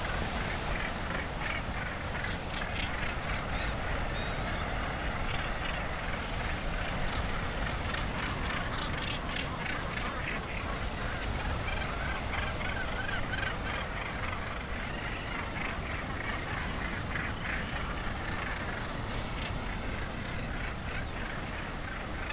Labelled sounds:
Northern Gannet (Morus bassanus)
- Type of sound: call, flight call
- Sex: female, male
- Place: Bempton Cliffs, Flamborough Head, Northumberland, United Kingdom
- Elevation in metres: 40
- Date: 2014-06-21 07:07
- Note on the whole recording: Gannet colony soundscape ... RSPB Bempton Cliffs ... not filtered ... open lavalier mics on the end of a fishing net landing pole ... windblast ... bit of a swell at the bottom of the cliffs